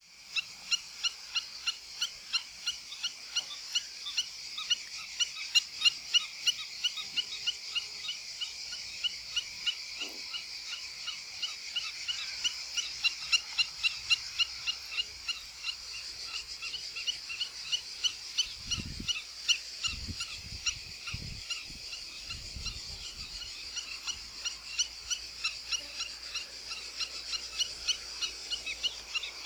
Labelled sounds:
Black-winged Stilt (Himantopus himantopus)
- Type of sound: alarm call
- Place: Prokopou Lagoon, Kalogria, Achaea, Greece
- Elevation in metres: 0
- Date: 2014-07-23 14:00